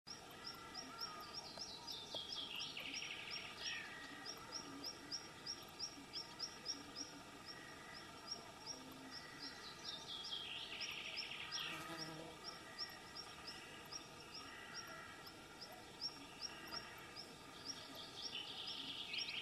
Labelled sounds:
Common Chaffinch (Fringilla coelebs)
- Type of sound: song
- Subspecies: coelebs
- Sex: male
- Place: Toky, Pidvolochys'kyi district, Ternopil's'ka oblast, Ukraine
- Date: 2010-07-13 18:00